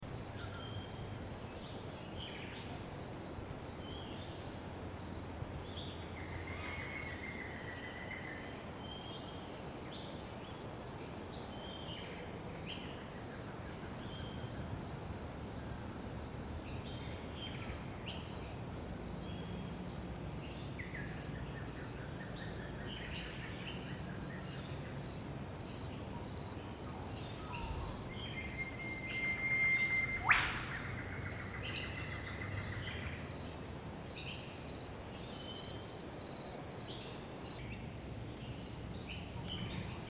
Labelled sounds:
Brown Thornbill (Acanthiza pusilla)
- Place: Bilambil Heights, New South Wales, Australia
- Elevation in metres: 0
- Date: 2021-12-31 08:30
- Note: A bird calling 8 times from rainforest. I originally thought it may have been a Rose Robin